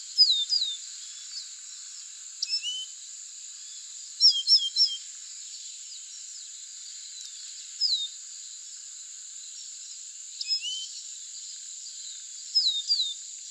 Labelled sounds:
Lesser Goldfinch (Spinus psaltria)
- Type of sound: call
- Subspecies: psaltria
- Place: Guadalupe Hidalgo, San Lorenzo Cacaotepec, Oaxaca, Mexico
- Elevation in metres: 1600
- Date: 2021-07-07 08:30